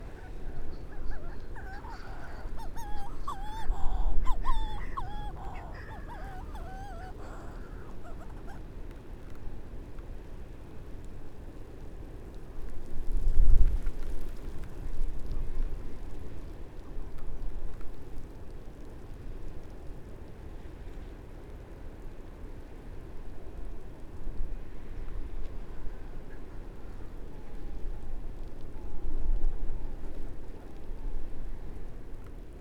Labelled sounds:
Manx Shearwater (Puffinus puffinus)
- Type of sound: call
- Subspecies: puffinus
- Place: Marloes and St. Brides, Pembrokeshire, Wales, United Kingdom
- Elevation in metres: 30
- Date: 2016-05-20 22:53
- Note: Manx shearwater calls ... not filtered ... parabolic ... background noise ... wind and rain